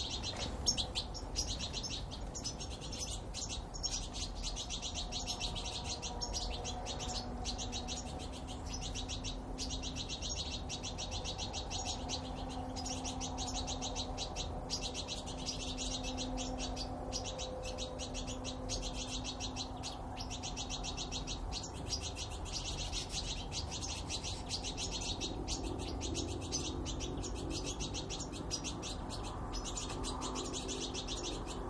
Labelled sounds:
European Goldfinch (Carduelis carduelis)